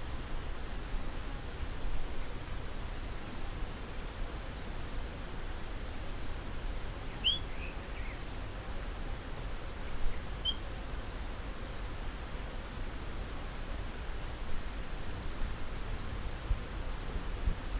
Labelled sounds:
Sapphire-throated Hummingbird (Chrysuronia coeruleogularis)
- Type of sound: song